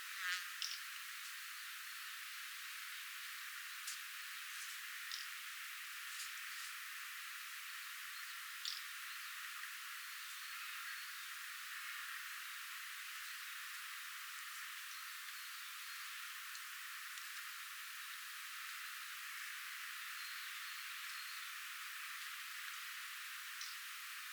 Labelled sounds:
Taiga Flycatcher (Ficedula albicilla)
- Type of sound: call